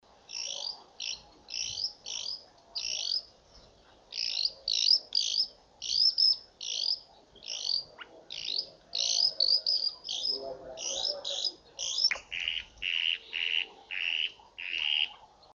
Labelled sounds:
Retz's Helmetshrike (Prionops retzii)
- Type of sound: call
- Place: South Luangwa National Park Lodge, Zambia
- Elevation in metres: 510
- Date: 2004-07-18 07:00